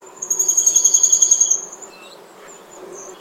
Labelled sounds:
Eurasian Wryneck (Jynx torquilla)
- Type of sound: call
- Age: juvenile
- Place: Elkkyinen th P, Vakka-Suomi, Southwest Finland, Finland
- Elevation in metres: 10
- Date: 2009-07-04 07:00